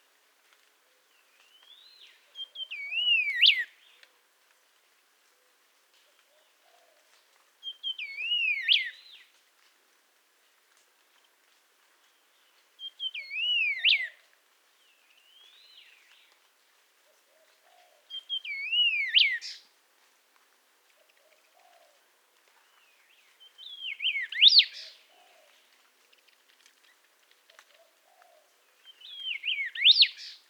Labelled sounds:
Sunda Bush Warbler (Horornis vulcanius)
- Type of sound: song
- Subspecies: vulcanius
- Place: Sakura Hills, Mount Lawu, Jawa Tengah, Indonesia
- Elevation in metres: 1950
- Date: 2022-07-14 06:00
- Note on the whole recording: Normalised, 12dB HP filt at 1kHz